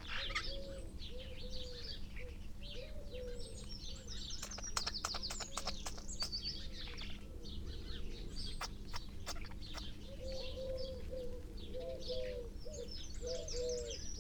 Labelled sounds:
Common Starling (Sturnus vulgaris)